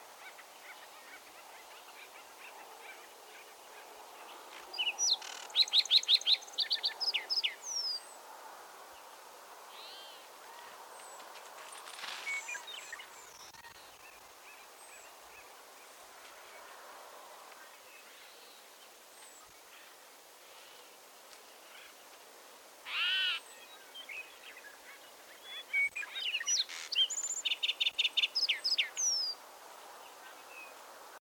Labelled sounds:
Lark Sparrow (Chondestes grammacus)
- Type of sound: song